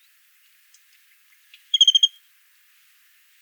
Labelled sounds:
Little Grebe (Tachybaptus ruficollis)
- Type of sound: call
- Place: Castiglione della Pescaia, Provincia di Grosseto, Toscana, Italy
- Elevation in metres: 0
- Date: 2018-12-18 16:00